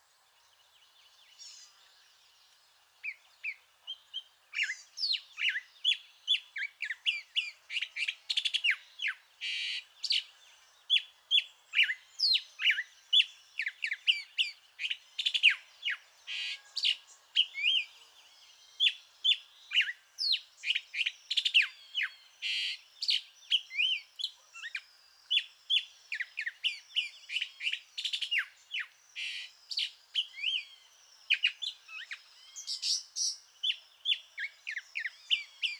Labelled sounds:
Ocellated Thrasher (Toxostoma ocellatum)
- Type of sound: song